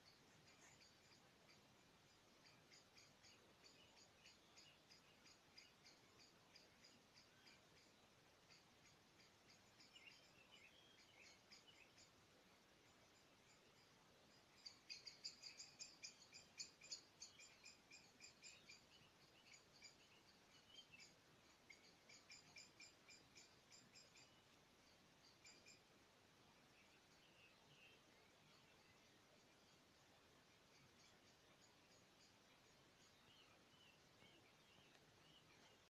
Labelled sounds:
Common Blackbird (Turdus merula)